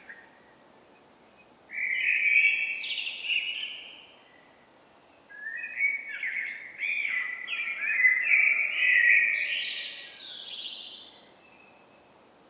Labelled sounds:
Common Blackbird (Turdus merula)